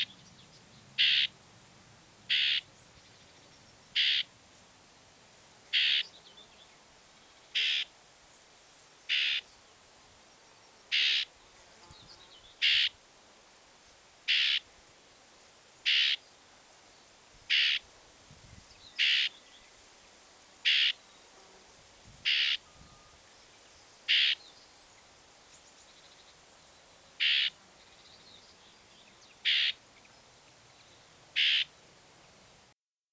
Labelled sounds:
Common Whitethroat (Curruca communis)